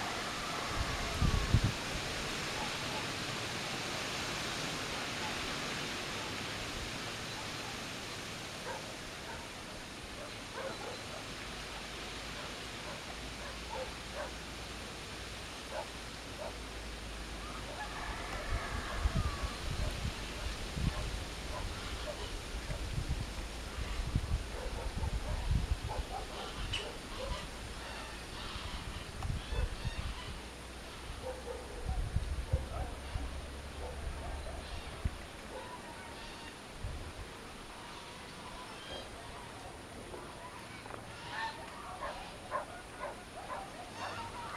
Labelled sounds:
Great Spotted Woodpecker (Dendrocopos major)
- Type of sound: call